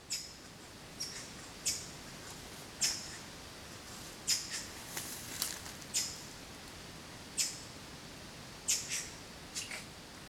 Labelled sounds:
Band-backed Wren (Campylorhynchus zonatus)
- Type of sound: song
- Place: El Boquerón, Honduras
- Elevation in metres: 1300
- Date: 2012-12-20 14:30